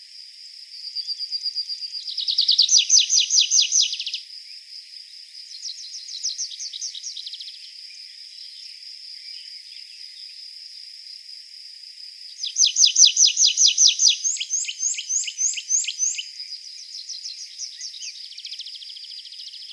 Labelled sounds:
Tree Pipit (Anthus trivialis)
- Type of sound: song